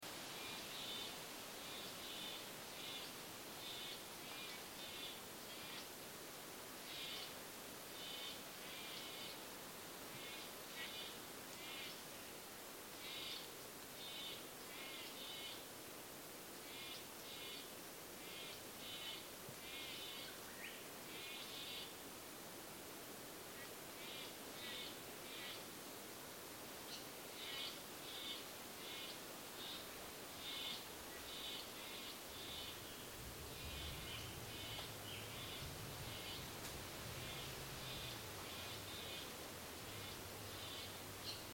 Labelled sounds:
Frill-necked Monarch (Arses lorealis)
- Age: adult
- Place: Kutini-Payamu (Iron Range) National Park (CYPAL) (near Lockhart), Cook Shire, Queensland, Australia
- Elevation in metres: 50
- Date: 2022-09-21 09:00
- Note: Two birds calling and displaying in rainforest by the road